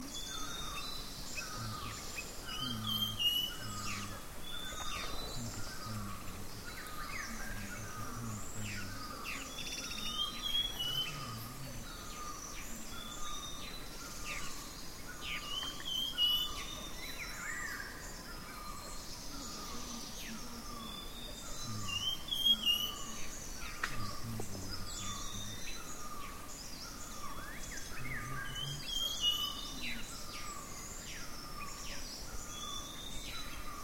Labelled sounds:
Rusty-fronted Barwing (Actinodura egertoni)
- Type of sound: call
- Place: Yongkola, Bhutan
- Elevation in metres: 1600
- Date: 2016-05-11 14:30